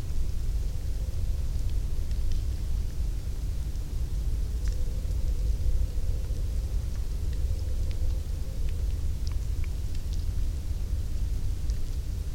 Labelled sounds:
Ural Owl (Strix uralensis)
- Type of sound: song